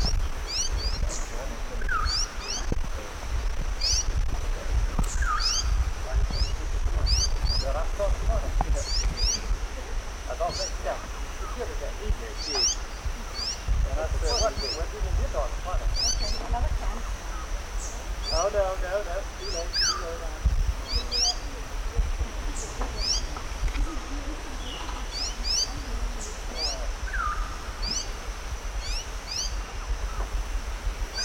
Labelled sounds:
Papuan White-eye (Zosterops novaeguineae)
- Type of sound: call